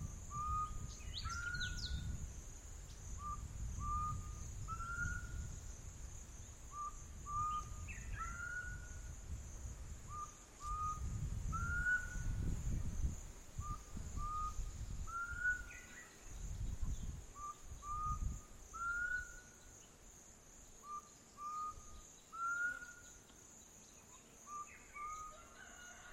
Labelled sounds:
Black Cuckoo (Cuculus clamosus)
- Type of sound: song